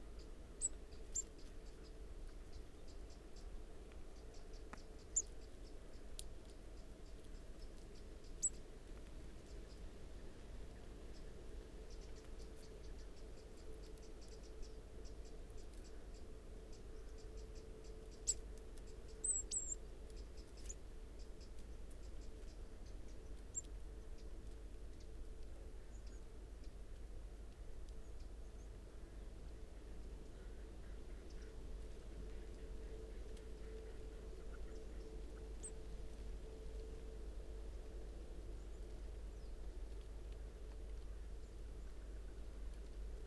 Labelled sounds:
Eurasian Blue Tit (Cyanistes caeruleus)
- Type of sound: call